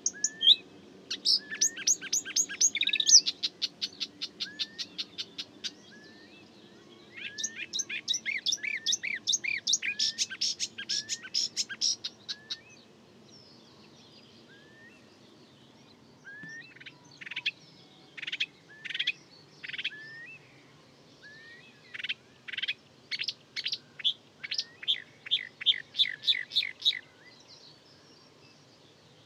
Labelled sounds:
Marsh Warbler (Acrocephalus palustris)
- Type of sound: song